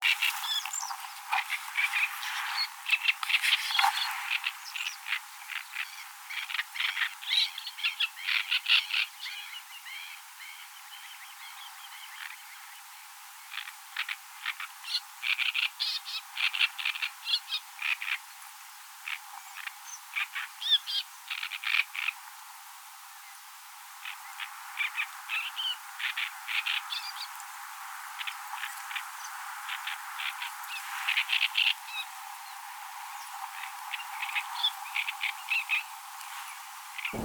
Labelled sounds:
Great Reed Warbler (Acrocephalus arundinaceus)
- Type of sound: song
- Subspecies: zarudnyi
- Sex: male
- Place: Kazaly District, Kyzylorda Province, Kazakhstan
- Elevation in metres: 90
- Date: 2014-05-16 06:00